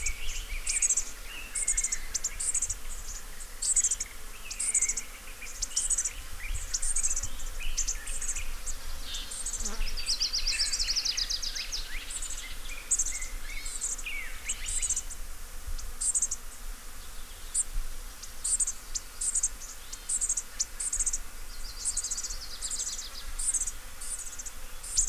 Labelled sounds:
American Bushtit (Psaltriparus minimus)
- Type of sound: call